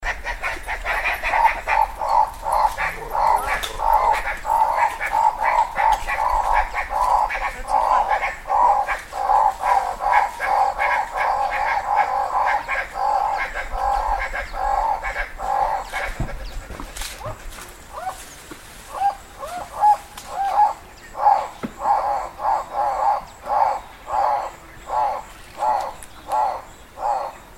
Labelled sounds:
Schalow's Turaco (Tauraco schalowi)
- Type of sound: call
- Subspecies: schalowi
- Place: Katima Mulilo, Zambezi Region, Namibia
- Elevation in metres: 950
- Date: 2016-10-28 09:30